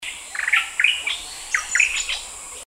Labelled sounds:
Bronzed Drongo (Dicrurus aeneus)
- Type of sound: song
- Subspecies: aeneus
- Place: Kaeng Krachan National Park, KM 26-29, Phetchaburi, Thailand
- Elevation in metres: 750
- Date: 2012-01-25